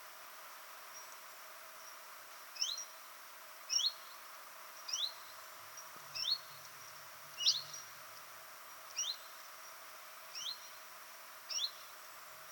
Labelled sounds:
Common Chiffchaff (Phylloscopus collybita)
- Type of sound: call